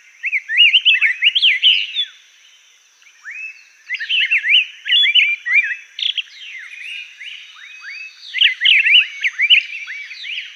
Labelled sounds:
Yellow Grosbeak (Pheucticus chrysopeplus)
- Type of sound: song